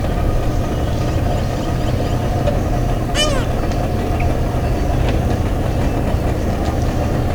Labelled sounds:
Heermann's Gull (Larus heermanni)
- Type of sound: call
- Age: adult
- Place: Topolobampo, Ahome, Sinaloa, Mexico
- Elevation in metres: 40
- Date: 2020-06-25 18:30
- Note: mic. parabòlico MA1Len 13" en Tascam DR-40X